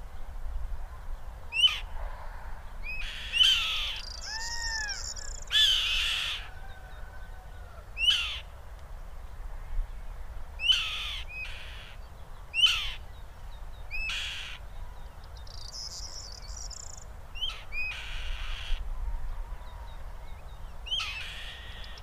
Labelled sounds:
Black-winged Kite (Elanus caeruleus)
- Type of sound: alarm call